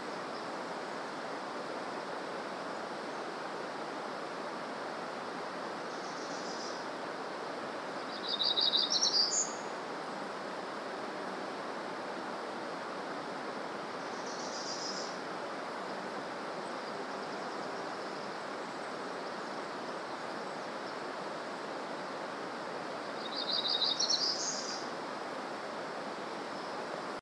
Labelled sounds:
Townsend's Warbler (Setophaga townsendi)
- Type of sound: song